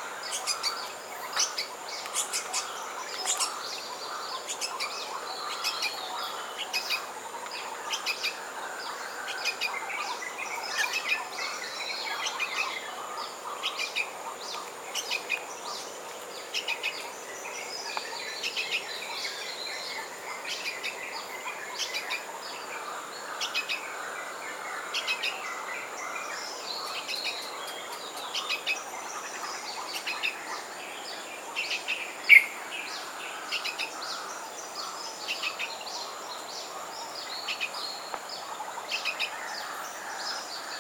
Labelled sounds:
Yellow-vented Bulbul (Pycnonotus goiavier)
- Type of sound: call